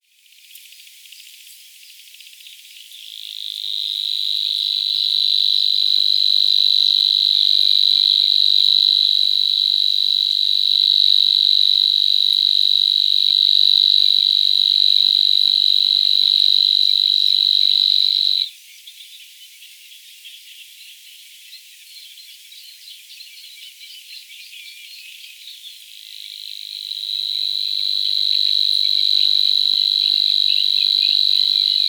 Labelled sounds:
Savi's Warbler (Locustella luscinioides)
- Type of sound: song
- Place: Egyek, Balmazújvárosi, Hajdu-Bihar, Hungary
- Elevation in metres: 90
- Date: 2013-05-08 17:07
- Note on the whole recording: In extended reeds within a area with hughe fish ponds; some single shrubs